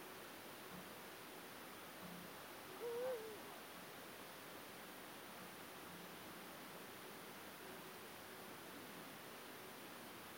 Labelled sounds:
Eurasian Eagle-Owl (Bubo bubo)
- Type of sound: song